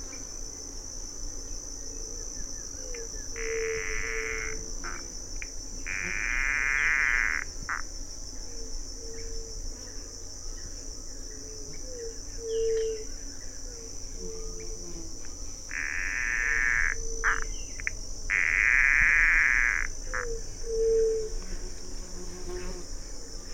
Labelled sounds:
Mato Grosso Antbird (Cercomacra melanaria)
- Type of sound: song